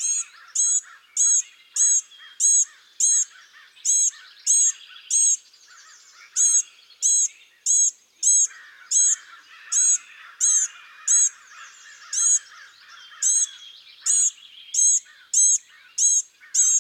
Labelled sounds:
Blue-grey Gnatcatcher (Polioptila caerulea)
- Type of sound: call